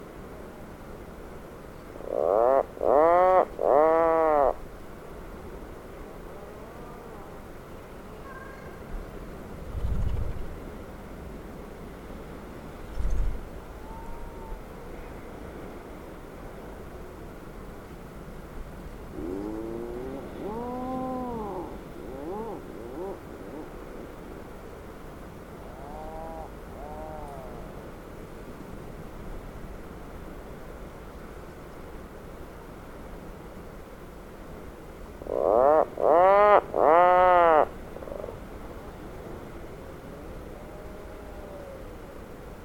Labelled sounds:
Atlantic Puffin (Fratercula arctica)
- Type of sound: call
- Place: Skellig Michael, County Kerry, Ireland
- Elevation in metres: 100
- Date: 2021-07-27 22:00